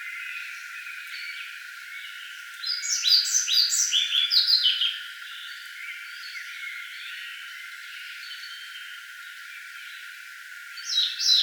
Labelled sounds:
European Pied Flycatcher (Ficedula hypoleuca)
- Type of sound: song